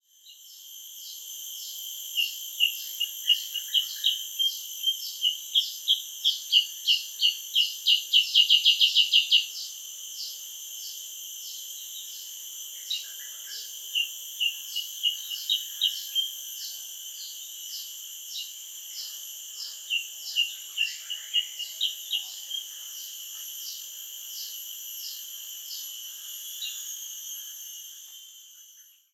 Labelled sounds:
Black-headed Bulbul (Brachypodius melanocephalos)
- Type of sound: song
- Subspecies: melanocephalos
- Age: adult
- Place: Sungai Melayu (near Danga Bay), Johor, Malaysia
- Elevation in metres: 0
- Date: 2024-03-23 10:00